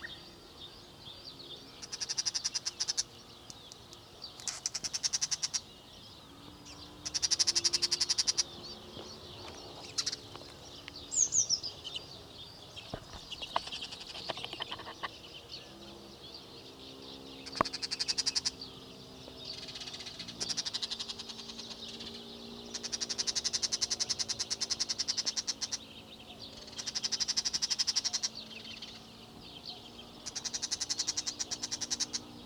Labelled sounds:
Woodchat Shrike (Lanius senator)
- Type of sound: alarm call